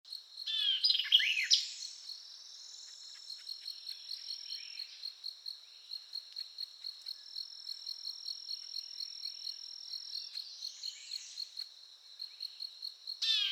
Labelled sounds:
White-eyed Vireo (Vireo griseus)
- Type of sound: vesper song
- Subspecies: griseus
- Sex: male
- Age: adult
- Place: Greer Crossing Campground, Mark Twain NF, Missouri, United States
- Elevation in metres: 180
- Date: 2023-05-09 18:26
- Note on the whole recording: intermittent vesper song; interval shortened at 1:06 by seven seconds to remove a partial annotation; versus a dawn song recording of this species from here, a clean acoustical environment this evening